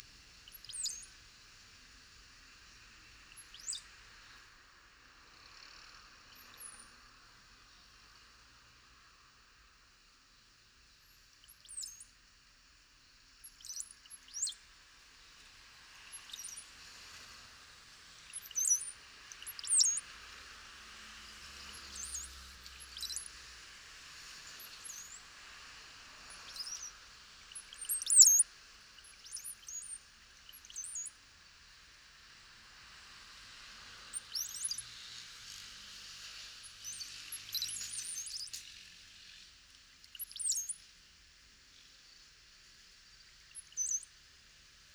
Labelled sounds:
Brown-headed Cowbird (Molothrus ater)
- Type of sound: call
- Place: Crucecita, Santa María Huatulco, Oaxaca, Mexico
- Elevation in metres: 30
- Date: 2024-03-14 15:28